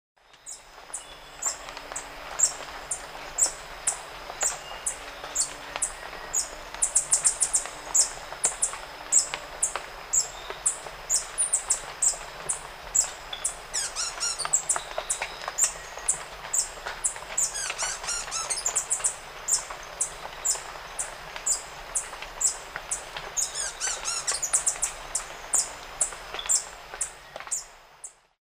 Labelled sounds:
White-tipped Sicklebill (Eutoxeres aquila)
- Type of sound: song
- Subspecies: heterurus
- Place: Esmeraldas: El Cristal Alto, Río Pachamama valley, Ecuador
- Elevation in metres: 1300